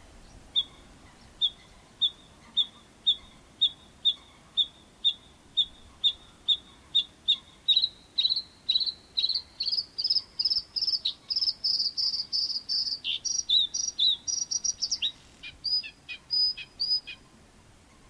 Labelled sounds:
Bluethroat (Luscinia svecica)
- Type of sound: song